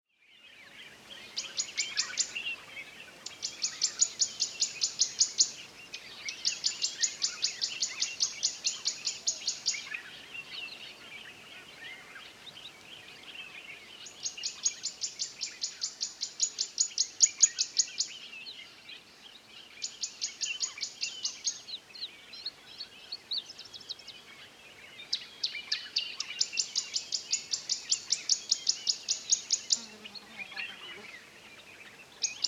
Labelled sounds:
Tawny-flanked Prinia (Prinia subflava)
- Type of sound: song
- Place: Mogalakwena (near Melk River), Waterberg District Municipality, Limpopo, South Africa
- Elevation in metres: 1200
- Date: 2023-09-11 07:00